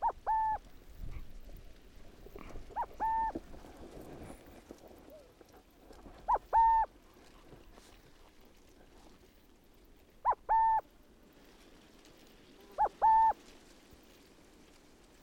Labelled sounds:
Burrowing Owl (Athene cunicularia)
- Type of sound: song